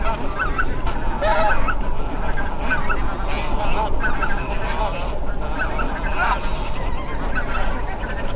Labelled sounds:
Greater White-fronted Goose (Anser albifrons)
- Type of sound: call
- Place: Grystaviken, Enköping, Uppsala län, Sweden
- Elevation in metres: 0
- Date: 2020-09-22 19:31
- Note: The mystery is the call reminiscent of a donkey braying. Lake surrounded by reedbeds with wet meadows and surrounding farmed fields